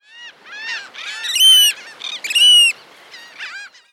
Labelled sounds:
American Oystercatcher (Haematopus palliatus)
- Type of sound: call
- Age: adult
- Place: St. Bernard Parish, Louisiana, United States
- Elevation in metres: 0
- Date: 2022-05-16 10:49
- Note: "pitti-weew" calls from bird on shoreline of small, marsh island ringed by shell rake. Cut from passive recording made with Zoom H4n Pro and EM272 clippy mic, normalized to -3 dB peaks, w/ 1000 Hz high pass filter